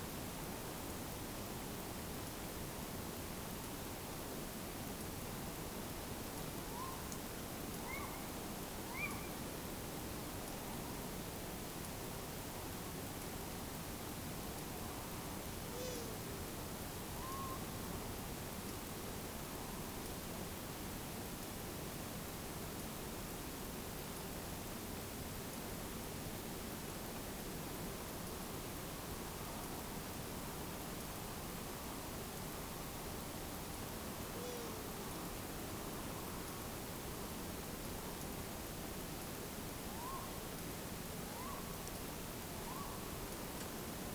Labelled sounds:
Little Owl (Athene noctua)